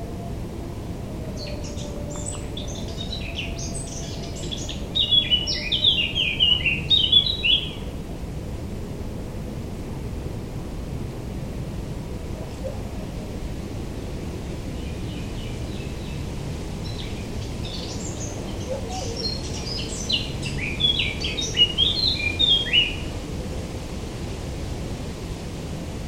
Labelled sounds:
Eurasian Blackcap (Sylvia atricapilla)
- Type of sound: song